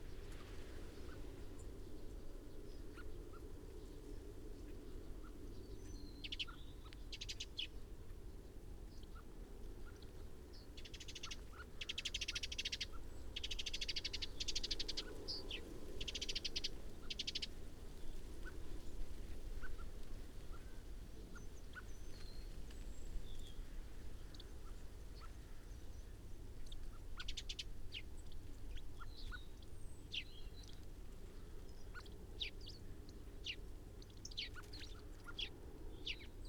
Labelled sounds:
Eurasian Tree Sparrow (Passer montanus)
- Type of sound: call